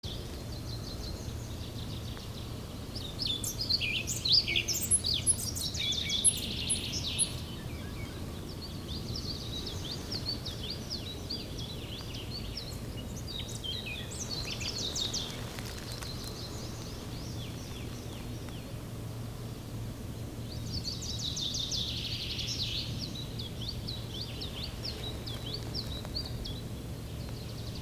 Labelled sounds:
European Pied Flycatcher (Ficedula hypoleuca)
- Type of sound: song
- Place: Beloretskiy rayon, Respublika Bashkortostan, Russian Federation
- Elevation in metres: 550
- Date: 2016-05-07 05:00